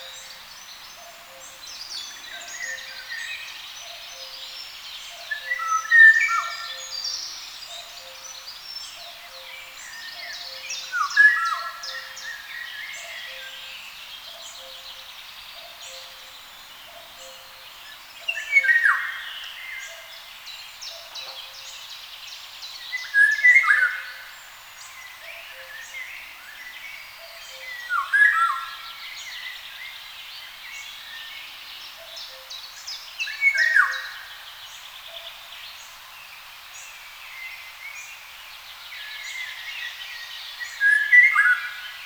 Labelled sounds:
Eurasian Golden Oriole (Oriolus oriolus)
- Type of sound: song